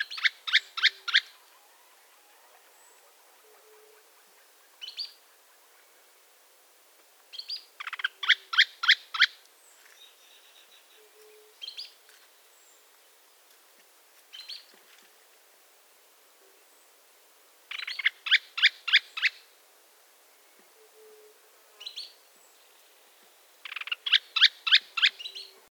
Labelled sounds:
Russet-bellied Spinetail (Synallaxis zimmeri)
- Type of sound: song